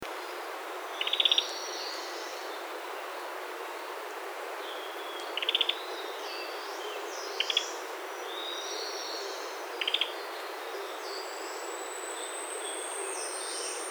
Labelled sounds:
Narcissus Flycatcher (Ficedula narcissina)
- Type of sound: call
- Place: Off route 135, near Furano, Hokkaido Prefecture, Japan
- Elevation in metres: 300
- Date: 2013-06-25 06:31